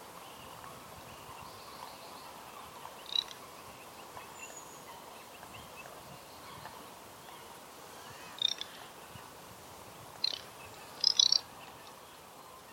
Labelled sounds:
Garganey (Spatula querquedula)
- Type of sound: call
- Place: Gmina Twardogóra, milicki, Województwo dolnośląskie, Poland
- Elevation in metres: 120
- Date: 2017-03-31 08:30